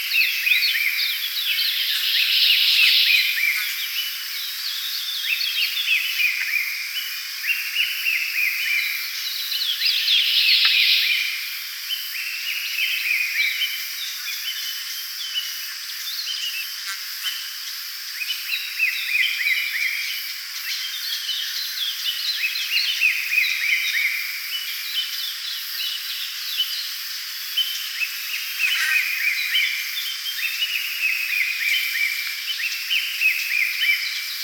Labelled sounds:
Barred Long-tailed Cuckoo (Cercococcyx montanus)
- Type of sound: song